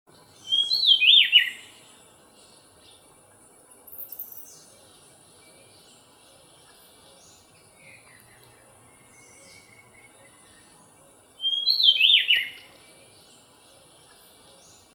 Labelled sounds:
Speckle-breasted Wren (Pheugopedius sclateri)
- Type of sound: song
- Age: adult
- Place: Anapoima, Cundinamarca, Colombia
- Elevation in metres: 800
- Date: 2019-11-24 08:30